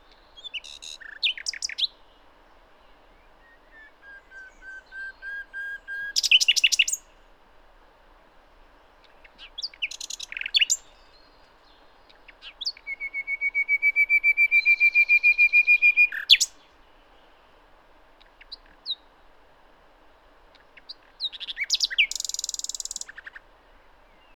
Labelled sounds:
Common Nightingale (Luscinia megarhynchos)
- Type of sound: song